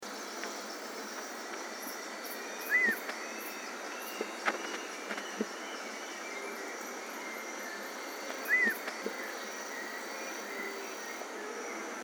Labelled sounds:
Black-and-white Hawk-Eagle (Spizaetus melanoleucus)
- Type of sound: flight call
- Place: Serra do Mar State Park. Caraguatatuba., Brazil
- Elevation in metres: 170
- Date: 2014-12-26 09:30